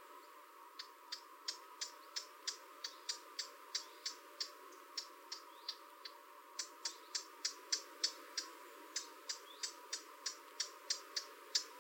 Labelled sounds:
Eurasian Blackcap (Sylvia atricapilla)